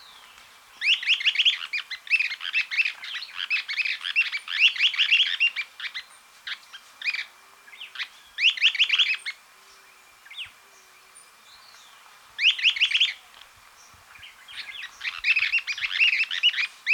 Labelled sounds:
Sooty-headed Tyrannulet (Phyllomyias griseiceps)
- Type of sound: song